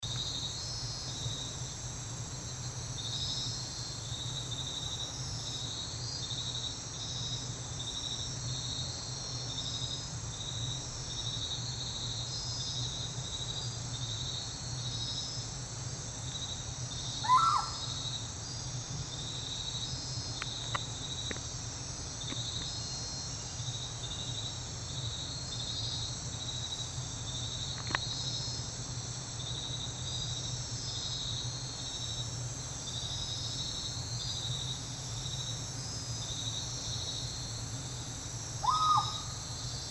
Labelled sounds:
Spectacled Owl (Pulsatrix perspicillata)
- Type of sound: call
- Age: juvenile
- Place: Río Santiago Nature Resort, Masica, Atlántida, Honduras
- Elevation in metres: 160
- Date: 2016-02-01 09:30